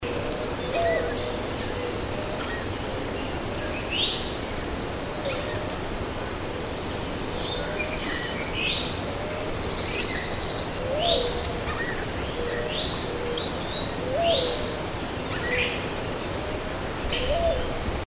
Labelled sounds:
Mourning Dove (Zenaida macroura)
- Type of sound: call
- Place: Honeymoon Island State Park, Dunedin, Pinellas, Florida, United States
- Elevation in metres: 0
- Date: 2013-04-14 08:00